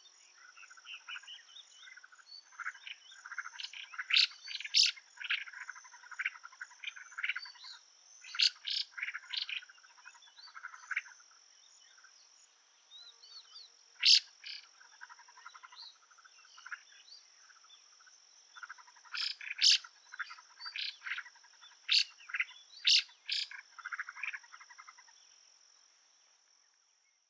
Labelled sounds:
White-browed Laughingthrush (Pterorhinus sannio)
- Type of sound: call